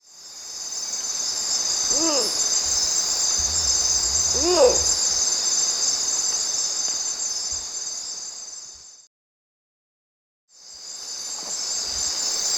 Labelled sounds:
Great Potoo (Nyctibius grandis)
- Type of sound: call
- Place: Selva Bananito, Limón, Costa Rica
- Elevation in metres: 70
- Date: 2021-10-13 21:04
- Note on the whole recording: Long intervals (greater than 1 minute) removed. Natural vocalizations given from a snag in the canopy of tall secondary forest. Another Great Potoo was giving the more typical song, very distantly (not included on this cut)